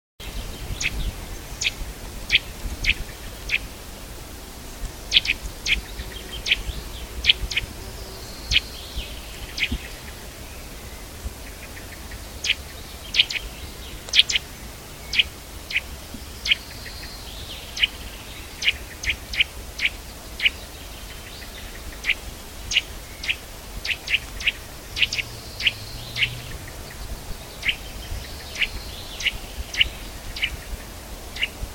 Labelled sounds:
Eurasian Nuthatch (Sitta europaea)
- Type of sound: alarm call
- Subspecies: caesia
- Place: Kozi moghili, Strelcha, Pazardzhik Province, Bulgaria
- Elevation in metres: 650
- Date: 2015-05-23 13:43